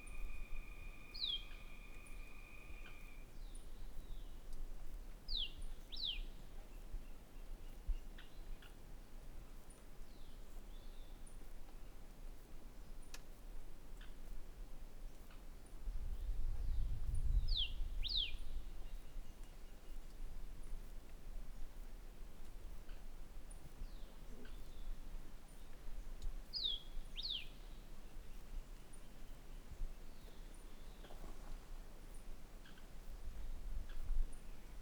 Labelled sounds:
Slaty Brushfinch (Atlapetes schistaceus)